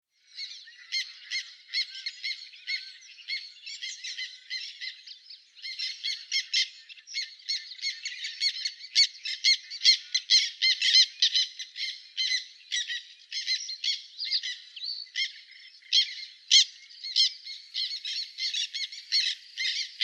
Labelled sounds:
Black Tern (Chlidonias niger)
- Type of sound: call
- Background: Kleine Karekiet)
- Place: Zouweboezem, Zuid-Holland, Netherlands
- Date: 2007-05-19 06:10